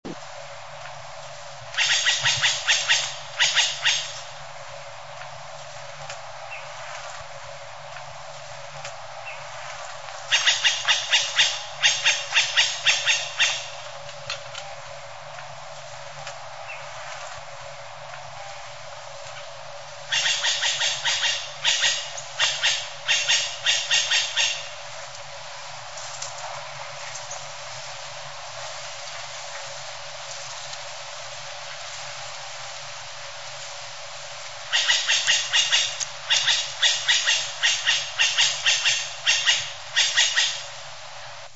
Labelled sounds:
White-tailed Jay (Cyanocorax mystacalis)
- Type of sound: call
- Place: Cerro Blanco Reserva, Guayas, Ecuador
- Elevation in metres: 50
- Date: 1996-06-23